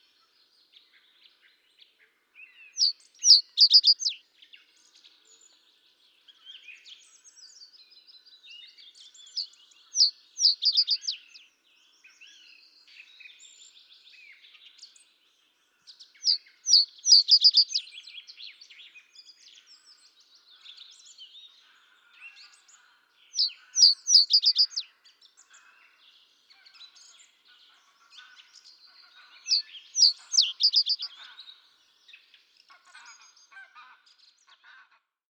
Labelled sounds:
Common Reed Bunting (Emberiza schoeniclus)
- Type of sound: song